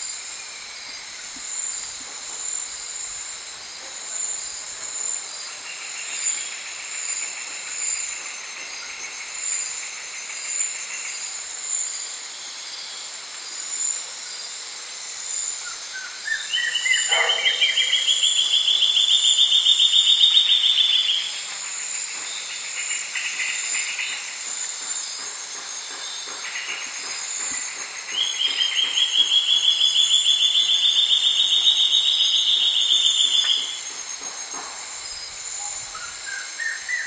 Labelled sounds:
Silvered Antbird (Sclateria naevia)
- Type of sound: song